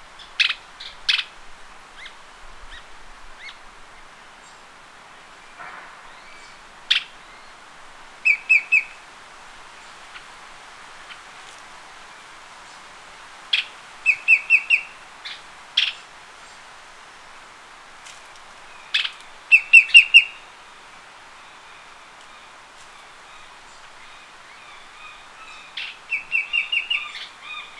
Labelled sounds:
Dusky Antbird (Cercomacroides tyrannina)
- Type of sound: call, song
- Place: Pooks Hill Lodge (near Springfield), Cayo District, Belize
- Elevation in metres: 90
- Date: 2023-04-20 10:43